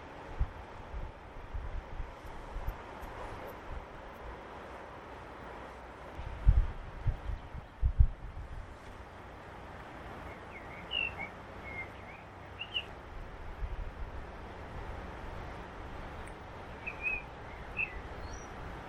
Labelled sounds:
Lesser Whitethroat (Curruca curruca)
- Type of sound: song